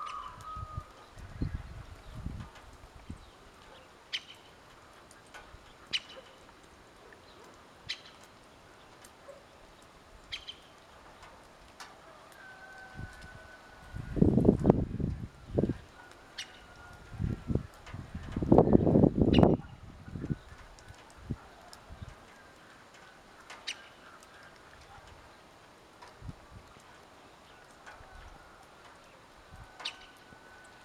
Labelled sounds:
Great Spotted Woodpecker (Dendrocopos major)
- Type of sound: call